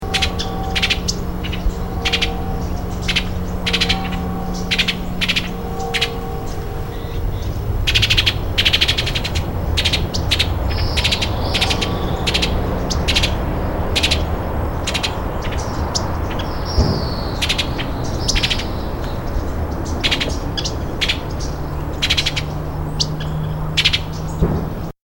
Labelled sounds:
Orchard Oriole (Icterus spurius)
- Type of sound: call
- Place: MEX, Oax, oaxaca Jardin Botanico, Mexico
- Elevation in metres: 1650
- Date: 2010-11-28
- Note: in oaxaca downtown, song of a church in background